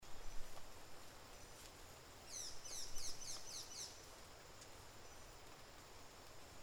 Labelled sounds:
Carmiol's Tanager (Chlorothraupis carmioli)
- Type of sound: call
- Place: Reserva de la Biosfera Río Plátano - Casa de Tabla, Colon, Honduras
- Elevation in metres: 380
- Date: 2015-07-05 07:00